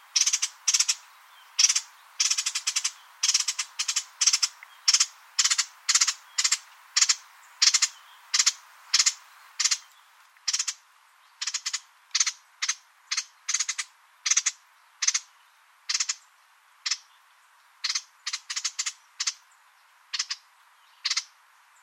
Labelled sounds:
Peruvian Wren (Cinnycerthia peruana)
- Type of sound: call
- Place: Above San Antonio, Satipo, Junín, Peru
- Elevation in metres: 1600
- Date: 2015-06-05 08:00